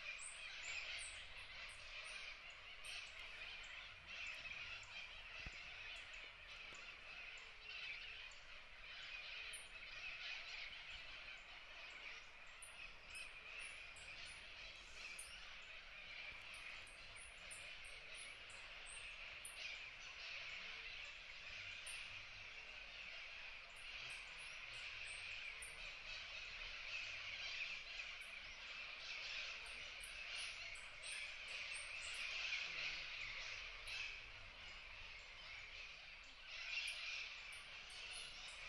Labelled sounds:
Mitred Parakeet (Psittacara mitratus)
- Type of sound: call